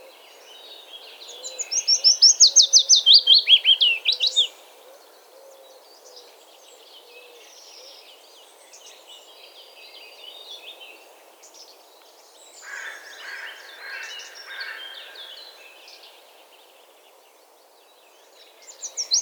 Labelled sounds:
Willow Warbler (Phylloscopus trochilus)
- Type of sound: song